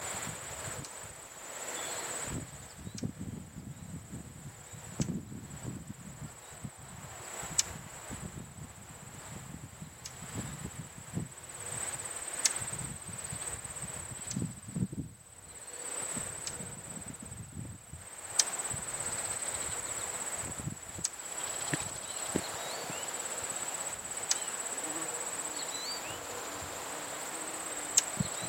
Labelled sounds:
Brown Thrasher (Toxostoma rufum)
- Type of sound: call
- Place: Douro-Dummer (near Warsaw), Peterborough County, Ontario, Canada
- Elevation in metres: 220
- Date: 2016-08-05 10:30